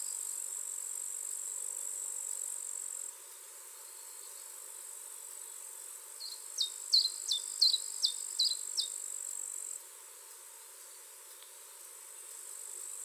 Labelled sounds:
Common Chiffchaff (Phylloscopus collybita)
- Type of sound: song